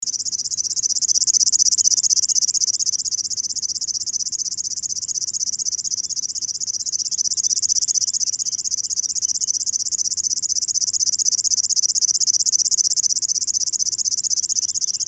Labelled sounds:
River Warbler (Locustella fluviatilis)
- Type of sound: song
- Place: Sørheim, Ørsta, Møre og Romsdal, Norway
- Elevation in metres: 40
- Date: 2013-06-06 03:19